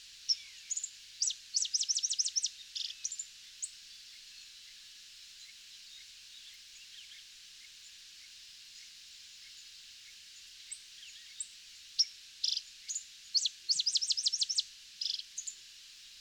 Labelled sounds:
Bridled Sparrow (Peucaea mystacalis)
- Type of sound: aberrant, song
- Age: adult, uncertain
- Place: San Agustín Etla, San Agustín Etla, Oaxaca, Mexico
- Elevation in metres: 1800
- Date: 2020-08-29 09:00
- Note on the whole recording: wildtronics mono amplified DR05 Tascam Audacity normalized -10db aufilter I am not sure of what it is... the core song is from Bridled Sparrow, but the beginning and the end of the song is from Botteri's Sparrow. Both ocurre at this place. So It's an BRSP who add note of BOSp, or up side down, a BOSP who adopte BRSP notes